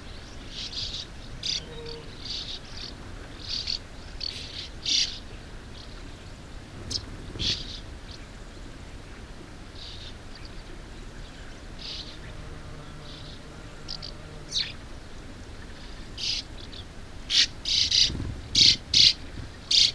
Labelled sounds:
Sand Martin (Riparia riparia)